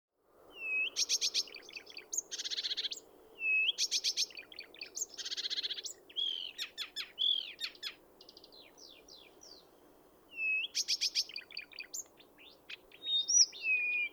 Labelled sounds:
Blyth's Reed Warbler (Acrocephalus dumetorum)
- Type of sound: song
- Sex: male
- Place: Fet, Akershus, Norway
- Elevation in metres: 150
- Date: 2014-06-25 01:30